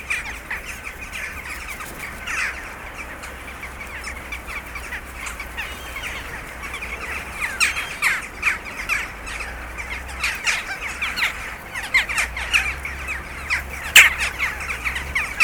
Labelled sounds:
Western Jackdaw (Coloeus monedula)
- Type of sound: call